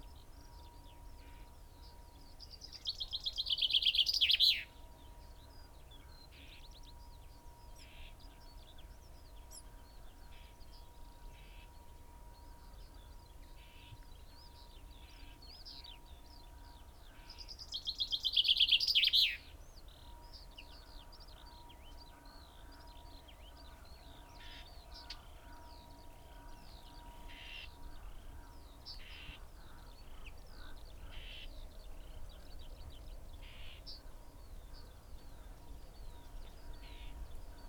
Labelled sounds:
Common Chaffinch (Fringilla coelebs)